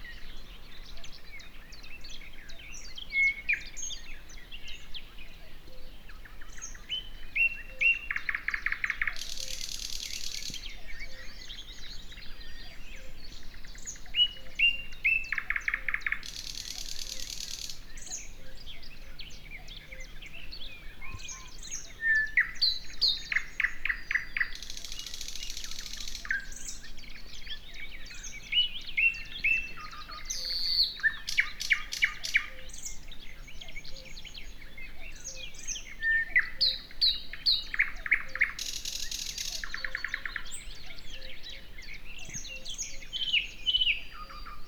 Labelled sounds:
Thrush Nightingale (Luscinia luscinia)
- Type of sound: song